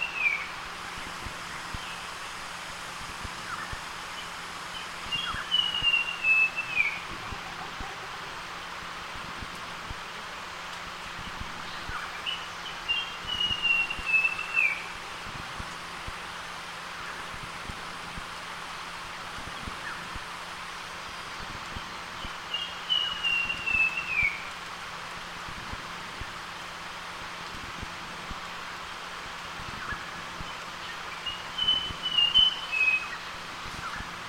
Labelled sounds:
Northern Fantail (Rhipidura rufiventris)